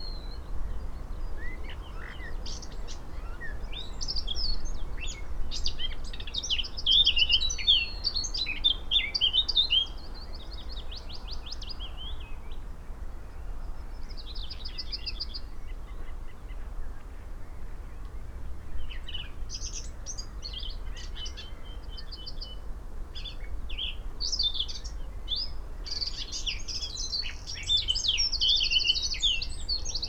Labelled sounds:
Eurasian Blackcap (Sylvia atricapilla)
- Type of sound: song